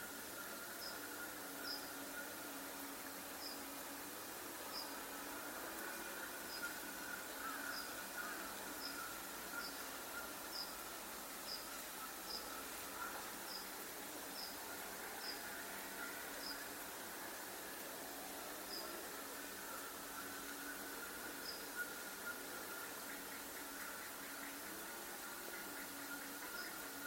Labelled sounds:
Black Redstart (Phoenicurus ochruros)
- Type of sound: call
- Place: Briteiros (Santo Estêvão), Guimarães, Braga, Portugal
- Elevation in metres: 130
- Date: 2022-09-24 10:09